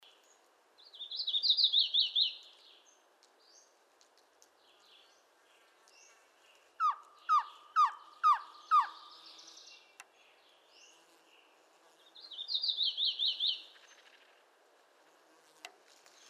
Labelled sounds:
Painted Whitestart (Myioborus pictus)
- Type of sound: song
- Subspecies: pictus
- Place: Mesa El Campanero, Yécora, Sonora, Mexico
- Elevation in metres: 2100
- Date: 2018-05-16 09:32
- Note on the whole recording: individual no 3 recorded today, of three; recording has less volume, eventually little volume, after 2:35, when the trogon and redstart ceased to be 'on mic' together